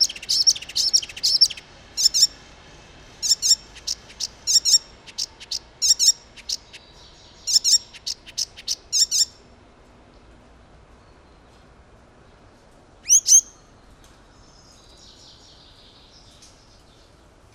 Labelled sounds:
Icterine Warbler (Hippolais icterina)
- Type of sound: song